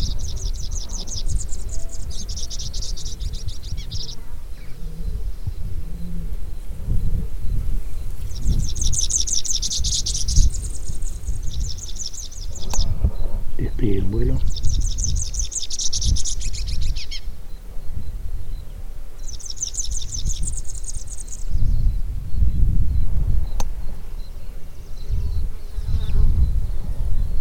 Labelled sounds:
Greater Yellow Finch (Sicalis auriventris)
- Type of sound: song